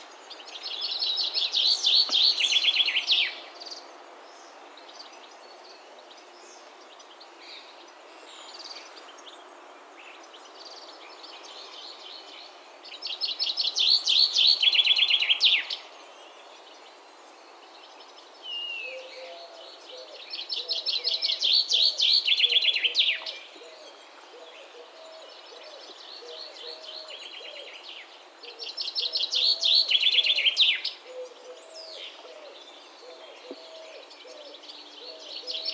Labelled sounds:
Common Chaffinch (Fringilla coelebs)
- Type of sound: song
- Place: Gmina Nowy Żmigród (near Nowy Żmigród), jasielski, Województwo podkarpackie, Poland
- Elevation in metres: 300
- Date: 2019-05-29 05:30